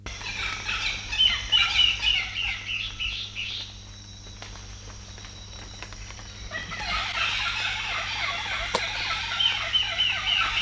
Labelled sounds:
Peruvian Warbling Antbird (Hypocnemis peruviana)
- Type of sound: song
- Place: Yasuni Research Station, Ecuador
- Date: 2002-09-27 06:20
- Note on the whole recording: Perch height 3 m. Distance to mike: 15 m. series of seven male loudsongs; race saturata. Habitat: Evergreen lowland forest, Secondary growth, Roadside. Ref: EC03A41